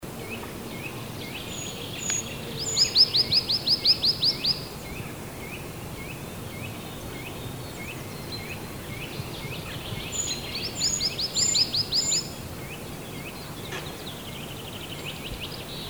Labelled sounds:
Marsh Tit (Poecile palustris)
- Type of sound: song
- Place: Dyrehaven, Denmark
- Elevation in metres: 25
- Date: 1983-04-17
- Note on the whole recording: Tape ref. B_245-250